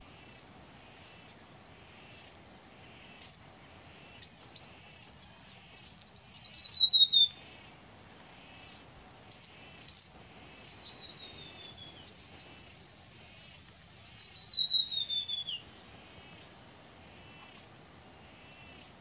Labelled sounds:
White-rimmed Warbler (Myiothlypis leucoblephara)
- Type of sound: song
- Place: Departamento de Salto - Río Arapey Chico- Pueblo Las Flores, Uruguay
- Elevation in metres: 90
- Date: 2018-02-10 08:00